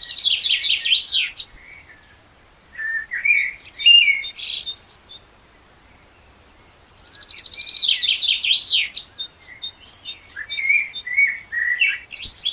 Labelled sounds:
Common Blackbird (Turdus merula)
- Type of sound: song